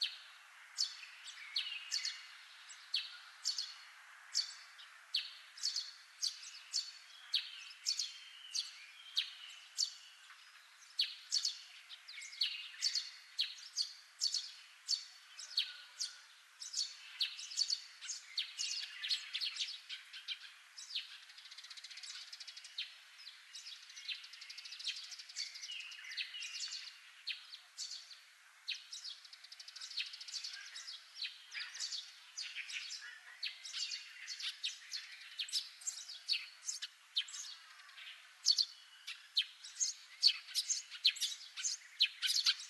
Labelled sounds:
Eurasian Tree Sparrow (Passer montanus)